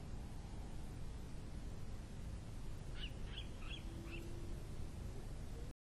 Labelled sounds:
Water Rail (Rallus aquaticus)
- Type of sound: nocturnal flight call
- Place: Přehýšov, Bítov, náves (near Přehýšov), Plzeň-sever, Plzeňský kraj, Czech Republic
- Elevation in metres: 420
- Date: 2022-03-21 22:56